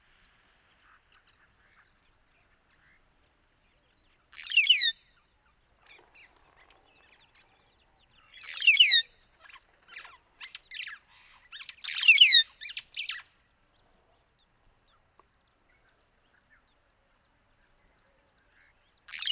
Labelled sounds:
White-headed Buffalo Weaver (Dinemellia dinemelli)